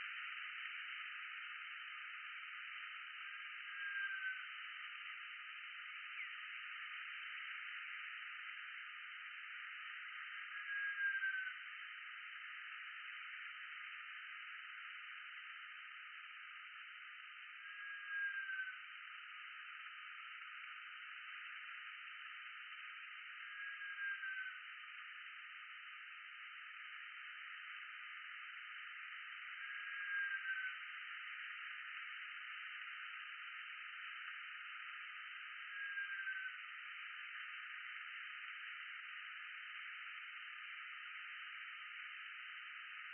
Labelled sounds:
Sunbittern (Eurypyga helias)
- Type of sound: song